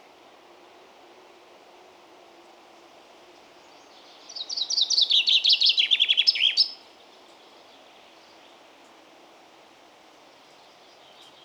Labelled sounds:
Common Chaffinch (Fringilla coelebs)
- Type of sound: song